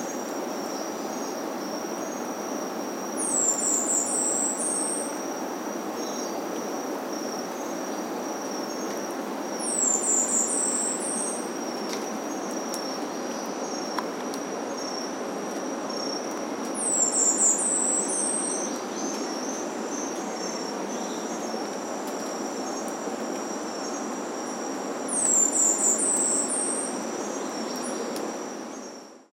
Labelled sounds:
Orange-billed Sparrow (Arremon aurantiirostris)
- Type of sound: song